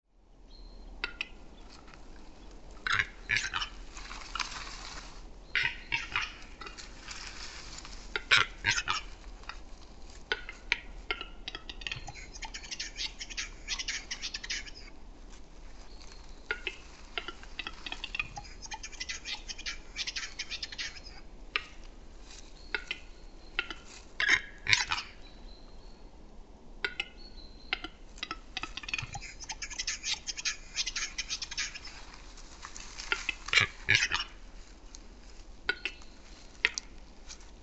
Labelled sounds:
Western Capercaillie (Tetrao urogallus)
- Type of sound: call, song
- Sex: male
- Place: Võru vald, Võrumaa, Estonia
- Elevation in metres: 90
- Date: 2018-04-13 09:50
- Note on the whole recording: Two males in close combat with real fighting. Clicking, popping, burping, wingbeats. Most of the beating is much too loud. Recorded from webcam Capercaillie (Metsis), Võru vald, Võrumaa, Estonia